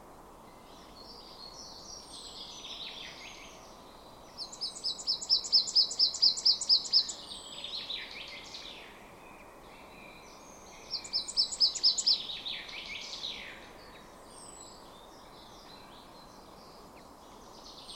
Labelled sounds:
Coal Tit (Periparus ater)
- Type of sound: song